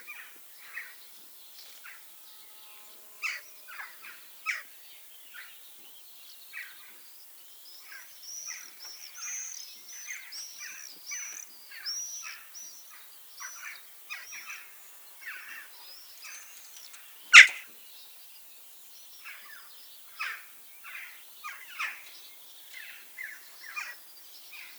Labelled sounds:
Western Jackdaw (Coloeus monedula)